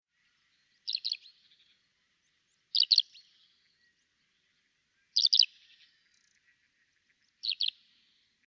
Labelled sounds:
Eurasian Skylark (Alauda arvensis)
- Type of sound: call
- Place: Achterhaven Zeebrugge, West-Vlaanderen, Belgium
- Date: 2007-09-30 10:35